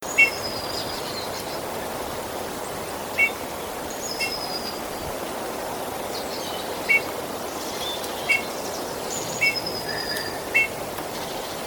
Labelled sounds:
Eurasian Bullfinch (Pyrrhula pyrrhula)
- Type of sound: call
- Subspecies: pyrrhula
- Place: Kuligow, Mazowieckie region, Poland
- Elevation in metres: 70
- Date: 2009-03-29
- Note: calls of a female bird